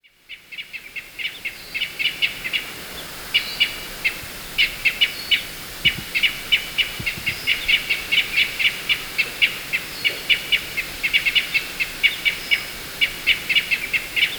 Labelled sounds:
Red Crossbill (Loxia curvirostra)
- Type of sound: call, flight call
- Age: adult
- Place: Vinderup, Holstebro Municipality, Central Denmark Region, Denmark
- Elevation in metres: 60
- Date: 2023-02-04 14:42
- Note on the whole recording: A large flock resting in and foraging on larch before flying away